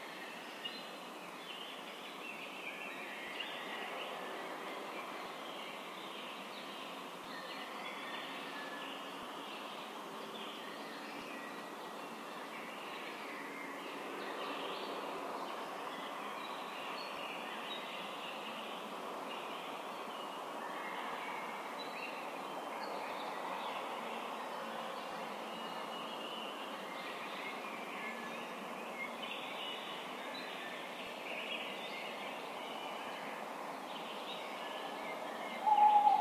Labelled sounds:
Tawny Owl (Strix aluco)
- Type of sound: song